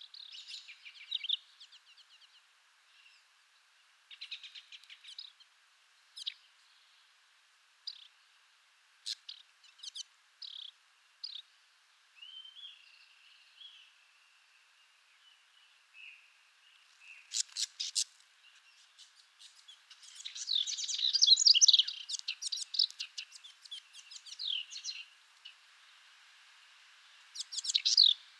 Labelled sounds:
House Wren (Troglodytes aedon)